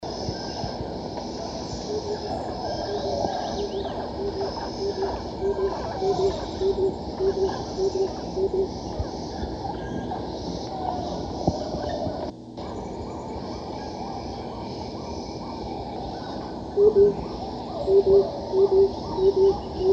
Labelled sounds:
Gilded Barbet (Capito auratus)
- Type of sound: song
- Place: Parque Estadual Chandless, Santa Rosa do Purus, Acre, Brazil
- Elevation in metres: 260
- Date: 2008-08-03 8:00
- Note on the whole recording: DCB 622-7B